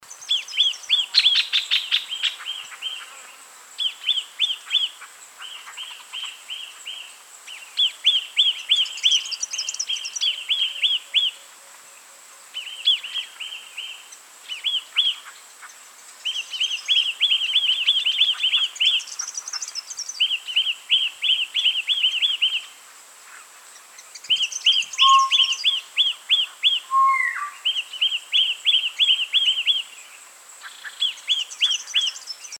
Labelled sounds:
Black-headed Apalis (Apalis melanocephala)
- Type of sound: call
- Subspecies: melanocephala
- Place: Arabuko-Sokoke Forest, Kenya
- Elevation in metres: 60
- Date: 2018-12-03 11:22